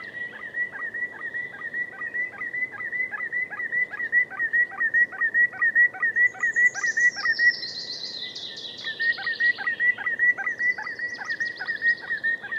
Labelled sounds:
Common Greenshank (Tringa nebularia)
- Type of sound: song